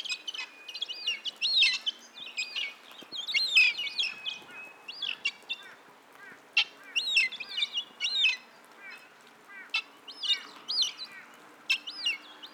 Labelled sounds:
Vulturine Guineafowl (Acryllium vulturinum)